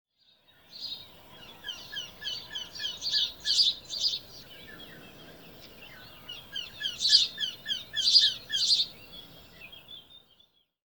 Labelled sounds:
Eurasian Wryneck (Jynx torquilla)
- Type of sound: song
- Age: adult
- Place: San Marco dei Cavoti, Benevento, Campania, Italy
- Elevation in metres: 700
- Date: 2022-06-24 07:00